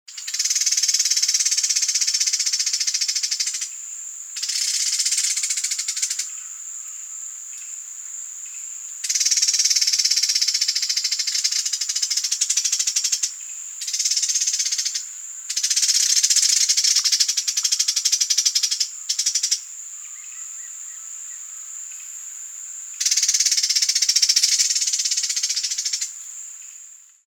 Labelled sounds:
Fawn-breasted Wren (Cantorchilus guarayanus)
- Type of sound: song
- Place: Estancia Caparu, Santa Cruz, Bolivia
- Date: 2006-11-02